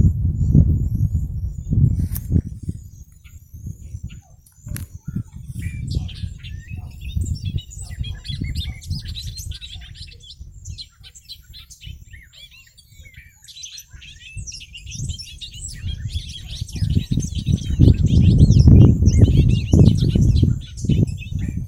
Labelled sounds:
Bobolink (Dolichonyx oryzivorus)